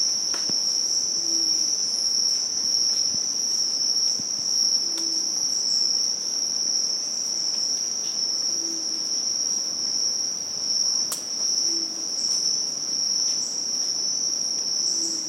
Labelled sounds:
White-throated Quail-Dove (Zentrygon frenata)
- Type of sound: song